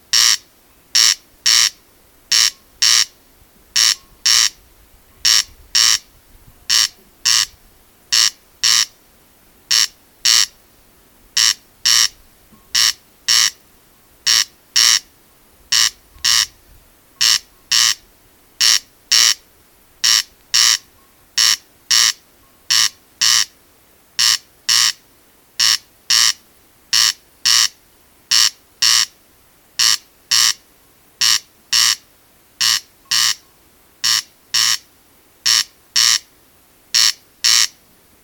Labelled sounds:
Corn Crake (Crex crex)
- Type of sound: song